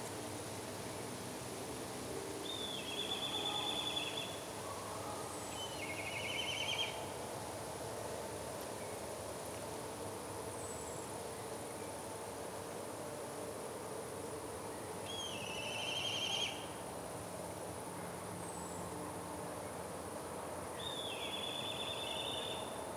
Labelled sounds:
Black Kite (Milvus migrans)
- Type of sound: call